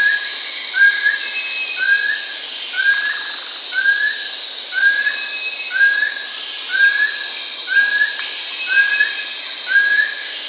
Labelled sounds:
Rufous-collared Kingfisher (Actenoides concretus)
- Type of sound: song